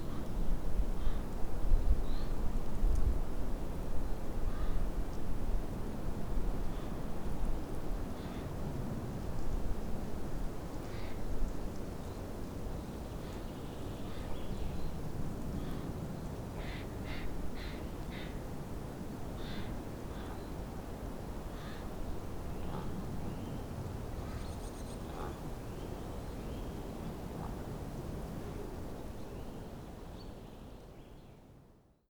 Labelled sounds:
Northern Raven (Corvus corax)